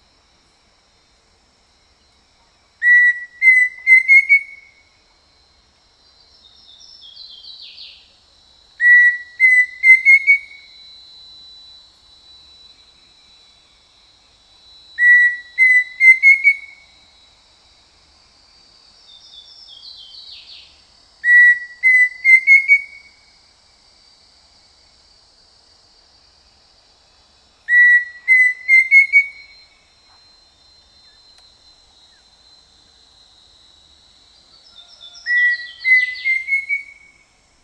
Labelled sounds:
Pheasant Cuckoo (Dromococcyx phasianellus)
- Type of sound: song